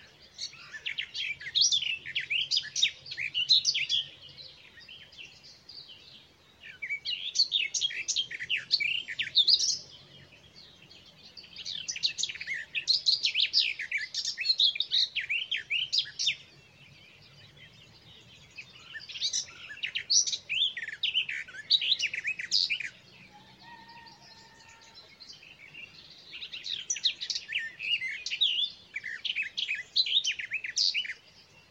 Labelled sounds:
Garden Warbler (Sylvia borin)
- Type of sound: song